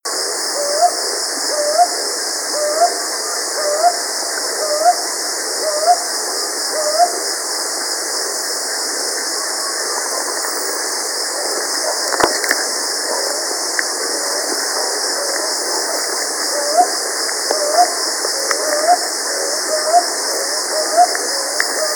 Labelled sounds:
Hume's Hawk-Owl (Ninox obscura)
- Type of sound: song
- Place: Wild Grass Resort, Chidiya Tapu, South Andaman, Andaman and Nicobar Islands, India
- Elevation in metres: 20
- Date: 2022-03-21